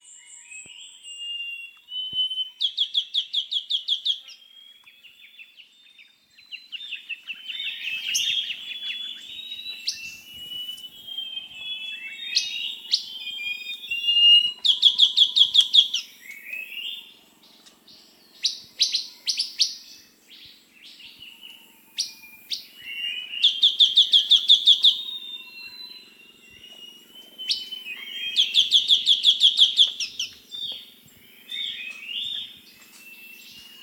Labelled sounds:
Scaly-crowned Babbler (Malacopteron cinereum)
- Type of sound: call, song
- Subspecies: cinereum
- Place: Tuanan research station, Indonesia
- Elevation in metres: 2
- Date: 2009-11-12